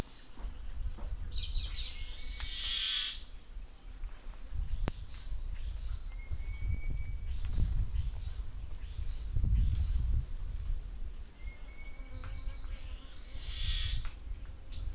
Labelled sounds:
Shining Flycatcher (Myiagra alecto)
- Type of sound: call
- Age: adult
- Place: Mudnunn, Dampier Peninsula, Shire of Broome, Western Australia, Australia
- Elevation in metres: 20
- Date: 2022-04-22 09:00